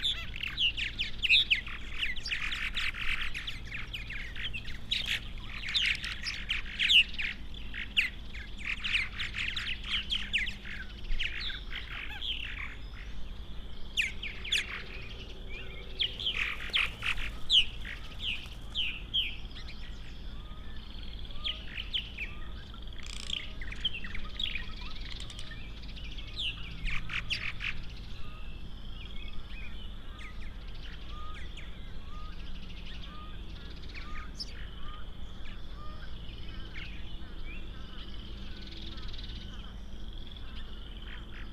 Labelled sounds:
Purple Martin (Progne subis)